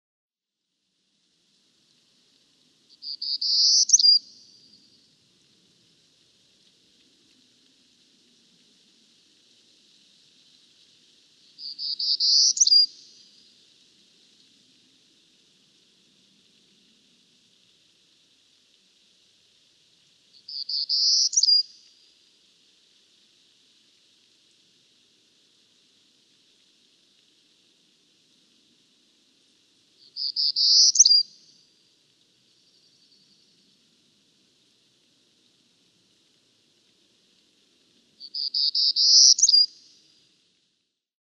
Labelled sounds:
Townsend's Warbler (Setophaga townsendi)
- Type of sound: song
- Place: Chena River, North Pole, Fairbanks North Star, Alaska, United States
- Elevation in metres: 150
- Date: 2016-06-09 15:30